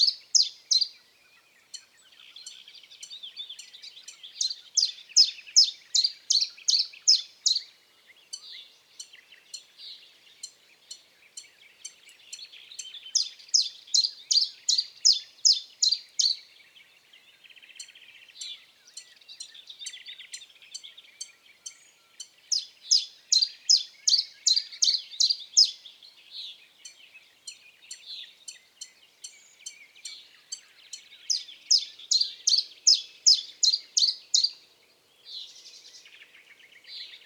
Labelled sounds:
Common Chiffchaff (Phylloscopus collybita)
- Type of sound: song